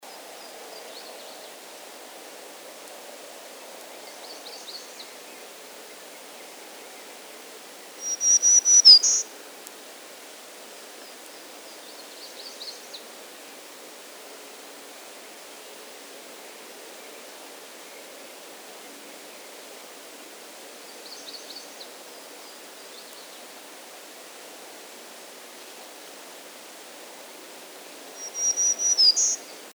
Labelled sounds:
Black-throated Green Warbler (Setophaga virens)
- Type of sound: song
- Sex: male
- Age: adult
- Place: Mina (near Clymer), Chautauqua County, New York, United States
- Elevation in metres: 440
- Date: 2003-05-14 07:00
- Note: Mixed deciduous forest. Normalized to -3Db, High pass Filter used @ 250 hZ. Background Species: Northern Waterthrush, Magnolia Warbler, Blue-headed Vireo